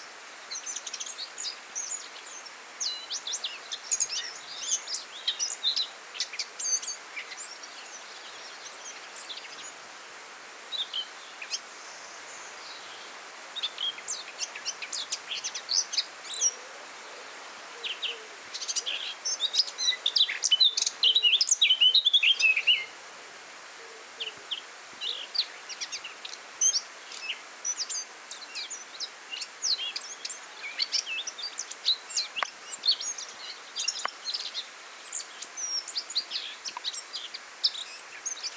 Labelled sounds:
Eurasian Blackcap (Sylvia atricapilla)
- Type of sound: song